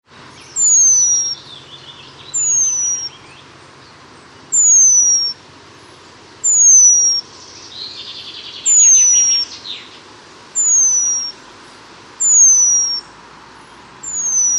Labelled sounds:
Eurasian Penduline Tit (Remiz pendulinus)
- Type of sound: call, song
- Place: Bårby, Öland, Sweden
- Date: 2009-05-22 12:00
- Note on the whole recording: Windy trees in background